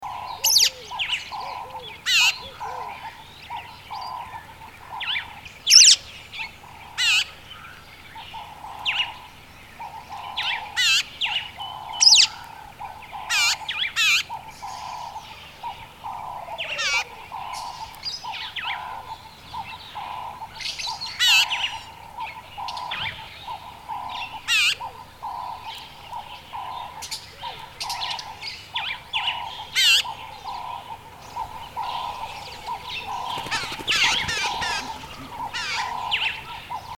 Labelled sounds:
Rufous-tailed Weaver (Histurgops ruficauda)
- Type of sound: call
- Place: Ndutu Safari Lodge, Ngorongoro, Arusha Region, Tanzania
- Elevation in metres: 1600
- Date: 2017-11-04 06:10
- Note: Two call types on this track